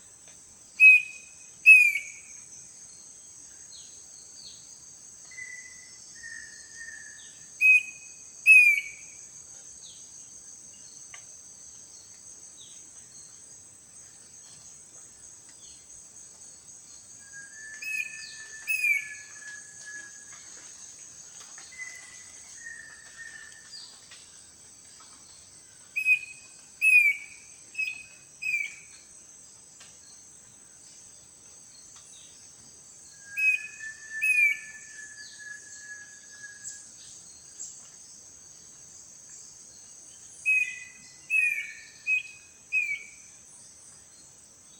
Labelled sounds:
Chestnut-backed Antbird (Poliocrania exsul)
- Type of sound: song